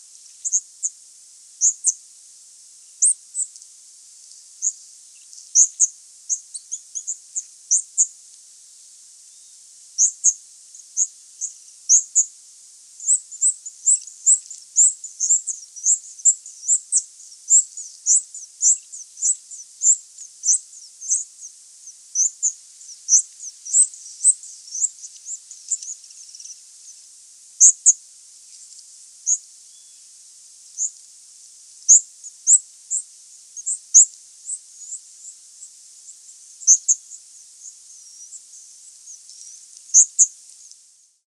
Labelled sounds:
Crowned Slaty Flycatcher (Griseotyrannus aurantioatrocristatus)
- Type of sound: song